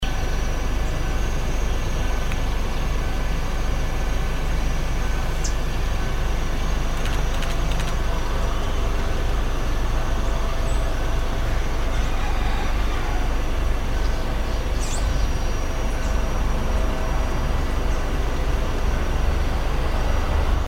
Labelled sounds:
Blackpoll Warbler (Setophaga striata)
- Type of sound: call
- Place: Municipio El Calvario (Meta), Colombia
- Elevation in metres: 2100
- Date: 2012-03-03 07:47